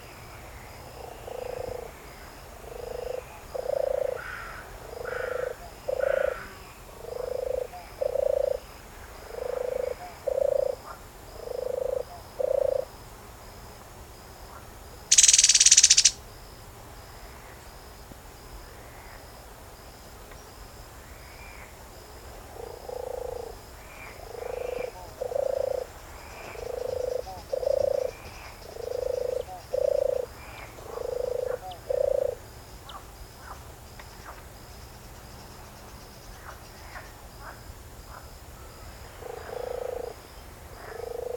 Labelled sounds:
European Turtle Dove (Streptopelia turtur)
- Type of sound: song